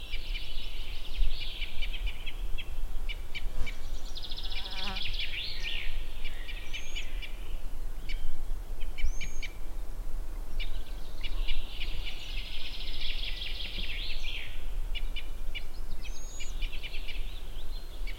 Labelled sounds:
Eurasian Pygmy Owl (Glaucidium passerinum)
- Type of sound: call
- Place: Gmina Radków (near Kudowa-Zdrój), kłodzki, Województwo dolnośląskie, Poland
- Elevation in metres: 800
- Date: 2018-06-10 12:30